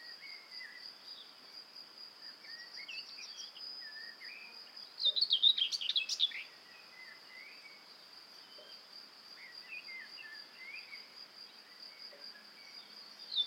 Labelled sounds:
Common Whitethroat (Curruca communis)
- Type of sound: song